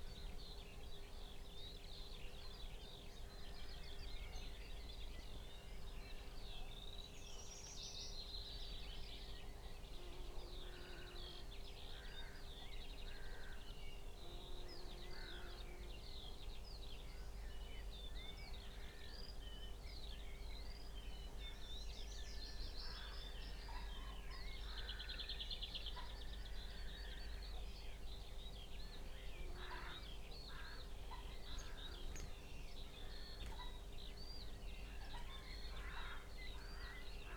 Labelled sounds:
Willow Warbler (Phylloscopus trochilus)